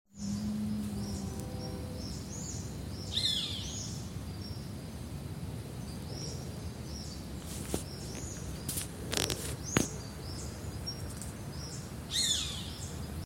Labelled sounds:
Great Kiskadee (Pitangus sulphuratus)
- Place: Fusagasugá, Cundinamarca, Colombia
- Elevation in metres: 2100
- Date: 2022-06-11 10:00